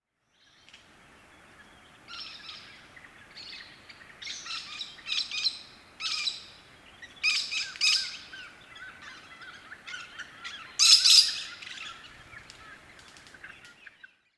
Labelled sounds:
Musk Lorikeet (Glossopsitta concinna)
- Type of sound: flight call
- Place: Kings Plains National Park, New South Wales, Australia
- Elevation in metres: 900
- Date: 2013-08-15 10:30